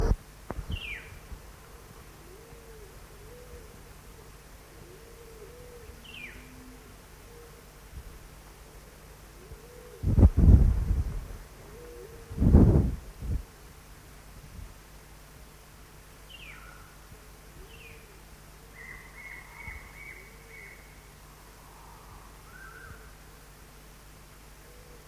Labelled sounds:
Island Monarch (Monarcha cinerascens)
- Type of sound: call
- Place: Talaud, Indonesia
- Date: 1996-08-17
- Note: Previously published on AVoCet as AV5294. Certainty: slightly less than 100%. ID determined by: [Ed.: matches other more definite FRL cuts]. GPS: estimate from Google Earth. narration sounds slow